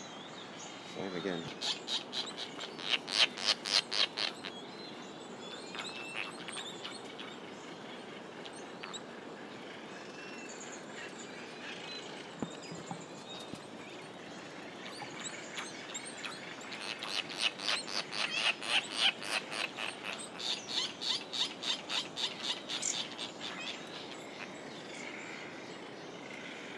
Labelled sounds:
White Tern (Gygis alba)
- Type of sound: call